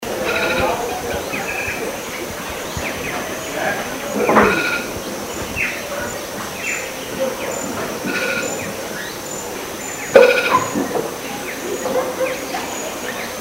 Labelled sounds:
Black-chested Jay (Cyanocorax affinis)
- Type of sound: call
- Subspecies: zeledoni
- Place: La Marea, Darien, Panama
- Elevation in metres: 10
- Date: 2009-01-21
- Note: Some human voices in the background from the village